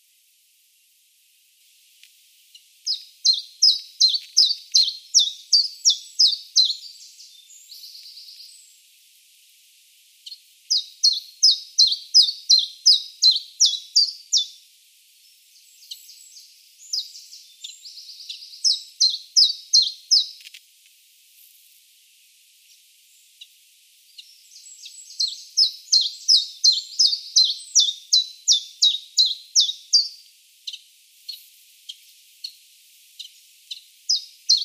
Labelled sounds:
Common Chiffchaff (Phylloscopus collybita)
- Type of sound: song
- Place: Pau, Pyrénées-Atlantiques, Aquitaine, France
- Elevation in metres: 220
- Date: 2013-06-24 10:30